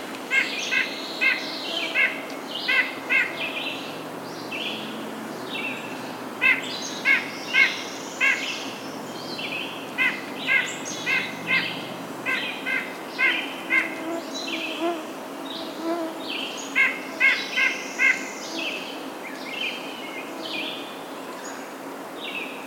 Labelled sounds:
White-breasted Nuthatch (Sitta carolinensis)
- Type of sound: call
- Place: West Mount Vernon, Kennebec County, Maine, United States
- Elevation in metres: 110
- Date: 2019-07-04 07:35
- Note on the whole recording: Recorded at a range of about 5 meters as the bird was foraging low on the trunks of red pines. Equipment: Sony PCM-M10 and a Sennheiser ME67. Edits: trimmed and normalized to -3 dB